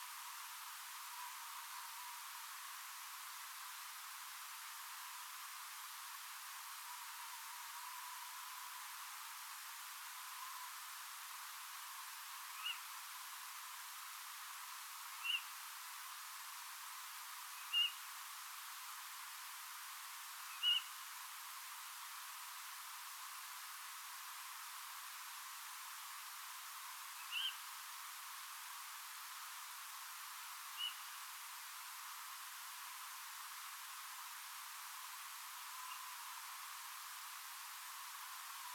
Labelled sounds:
Tawny Owl (Strix aluco)
- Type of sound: call